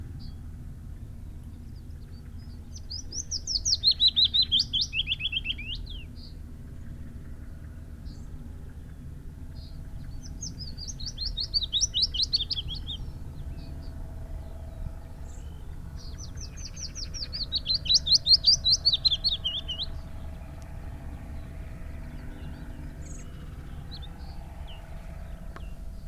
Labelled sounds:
Willow Warbler (Phylloscopus trochilus)
- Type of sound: song
- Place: Ryedale District (near West Lutton), North Yorkshire, England, United Kingdom
- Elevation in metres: 100
- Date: 2011-04-11 09:44